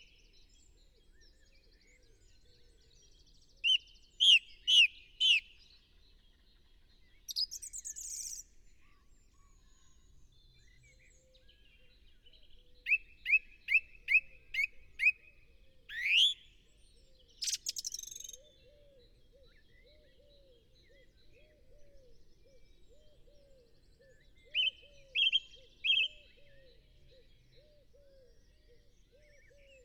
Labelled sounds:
Song Thrush (Turdus philomelos)
- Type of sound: song